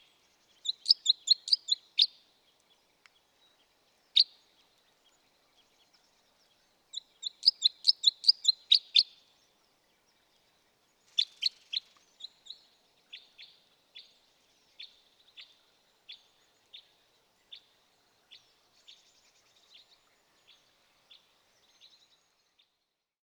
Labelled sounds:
Red Crossbill (Loxia curvirostra)
- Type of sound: song